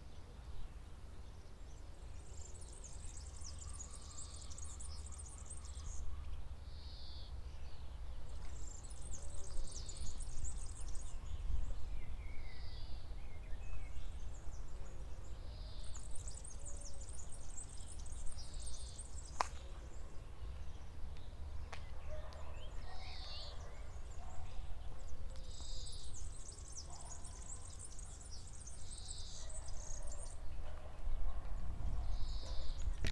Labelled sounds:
European Serin (Serinus serinus)
- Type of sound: song